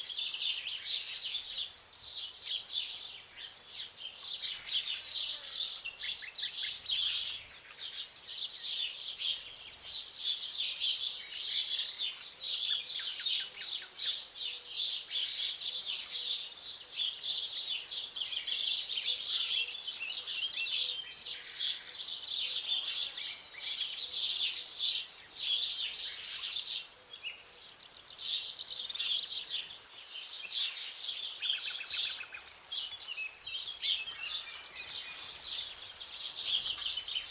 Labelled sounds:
House Sparrow (Passer domesticus)